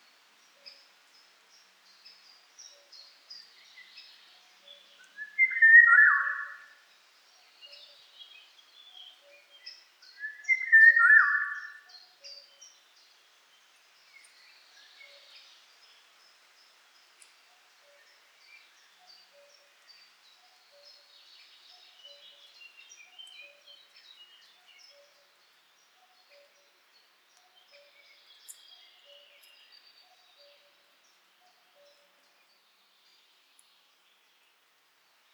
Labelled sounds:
Eurasian Golden Oriole (Oriolus oriolus)